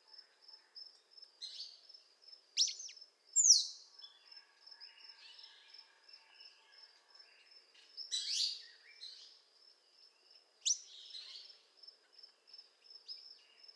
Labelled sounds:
Rose-throated Becard (Pachyramphus aglaiae)
- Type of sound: call